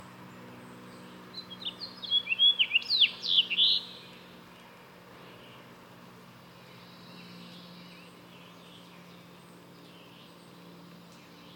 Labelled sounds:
House Finch (Haemorhous mexicanus)
- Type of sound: song
- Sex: male
- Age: adult
- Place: Brookline, Hillsborough County, New Hampshire, United States
- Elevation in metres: 70
- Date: 2021-07-01 14:30